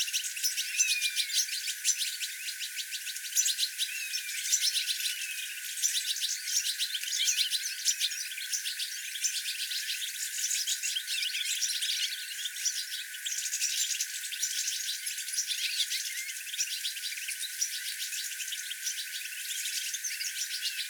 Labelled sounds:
European Goldfinch (Carduelis carduelis)
- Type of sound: call